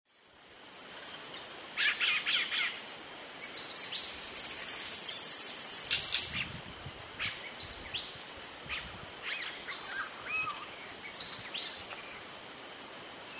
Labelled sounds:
Yellow-rumped Cacique (Cacicus cela)
- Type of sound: call, song
- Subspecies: cela
- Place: Bosque Protector Colonso, Tena, Napo, Ecuador
- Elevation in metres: 1100
- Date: 2011-12-13 09:00